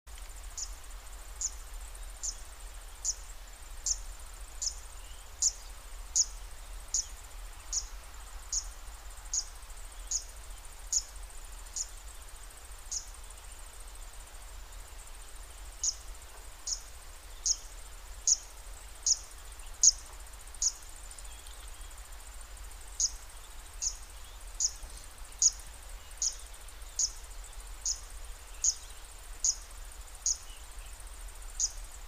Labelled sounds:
Zitting Cisticola (Cisticola juncidis)
- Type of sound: flight call
- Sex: male
- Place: bollullos par del condado, huelva, andalucía, Spain
- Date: 2016-06-25
- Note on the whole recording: Sesión 8 de canto de un macho. Curiosamente buena parte del tiempo realiza sus emisiones posado, cosa no demasiado común en esta especie que normalmente canta mientras vuela. Grabado por audiotrampeo en una zona de olivar de secano cercano a un pastizal